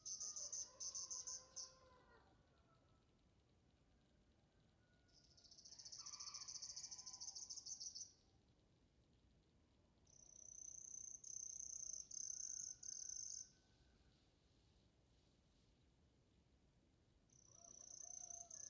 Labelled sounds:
Cyprus Wheatear (Oenanthe cypriaca)
- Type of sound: song